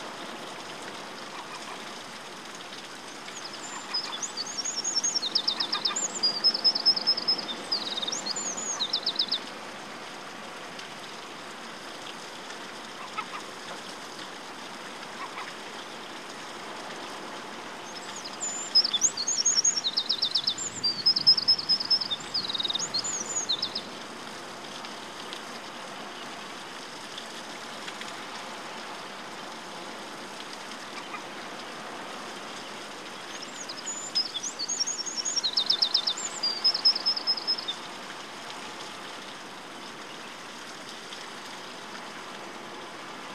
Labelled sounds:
Eurasian Wren (Troglodytes troglodytes)
- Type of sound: song